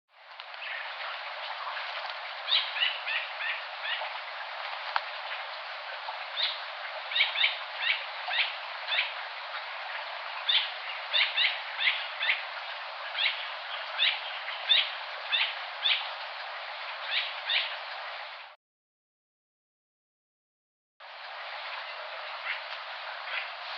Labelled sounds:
Grey-backed Camaroptera (Camaroptera brevicaudata)
- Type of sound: call
- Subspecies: griseigula
- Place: Gwassi Hills, Kenya
- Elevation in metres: 1850
- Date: 2014-11-02 07:30
- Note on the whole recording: Originally a mystery but seems likely to be a Camaroptera